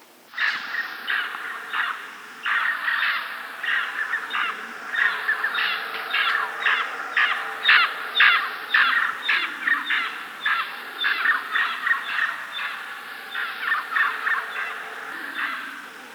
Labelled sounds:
Southern Mealy Amazon (Amazona farinosa)
- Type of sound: flight call
- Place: Praia do Abraão, Ilha Grande, Angra dos Reis, Rio de Janeiro, Brazil
- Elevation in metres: 720
- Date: 1997-06-11 6:35